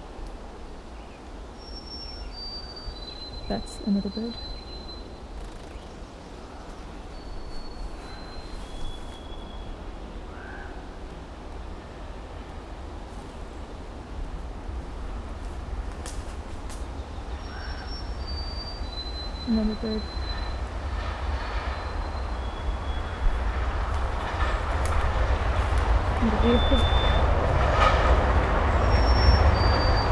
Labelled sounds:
White-throated Sparrow (Zonotrichia albicollis)
- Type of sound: song